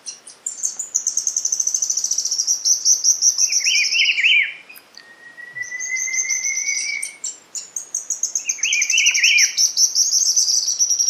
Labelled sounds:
Pallid Spinetail (Cranioleuca pallida)
- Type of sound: song
- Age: adult
- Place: Serra da Bocaina, São José do Barreiro, São Paulo, Brazil
- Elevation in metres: 1300
- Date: 2021-09-24 15:54